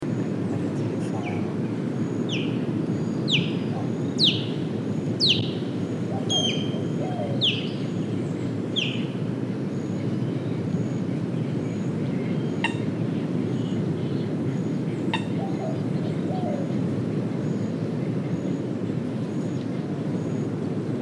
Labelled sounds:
Western Osprey (Pandion haliaetus)
- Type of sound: call
- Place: Humacao Nature Reserve, Puerto Rico
- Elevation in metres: 0
- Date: 2014-03-07 10:28
- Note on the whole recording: Whistle calls and squeals from a bird perched on a tree overlooking the main lake from other side. Habitat is forested freshwater wetland adjacent to ocean coastline